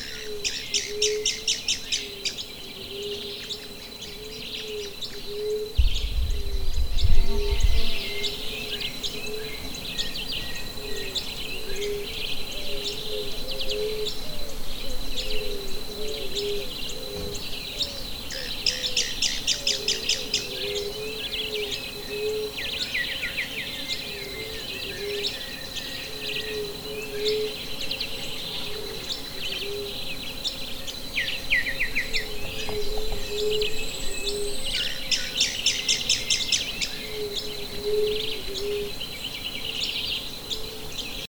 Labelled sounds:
Sclater's Tyrannulet (Phyllomyias sclateri)
- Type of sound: calls